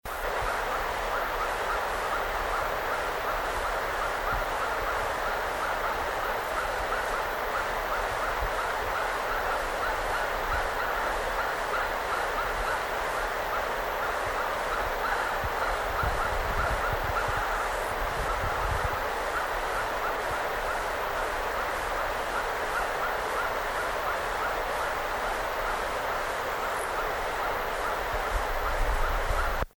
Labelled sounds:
Andean Guan (Penelope montagnii)
- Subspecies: montagnii
- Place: Reserva Iguaque (SFF), Villa de Leyva, Boyaca, Colombia
- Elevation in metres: 2850
- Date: 2002-06-25 18:00